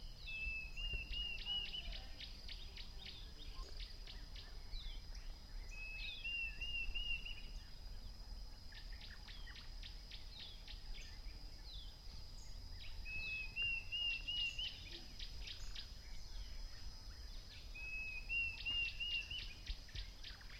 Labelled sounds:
Diederik Cuckoo (Chrysococcyx caprius)
- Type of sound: song
- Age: adult
- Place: Wild Fig Farm, Wild Fig Country Estate, South Africa
- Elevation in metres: 900
- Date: 2018-12-25 11:00